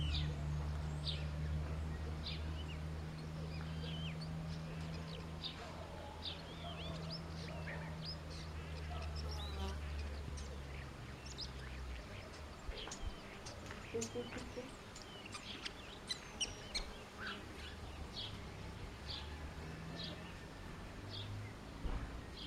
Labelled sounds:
Common Starling (Sturnus vulgaris)
- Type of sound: song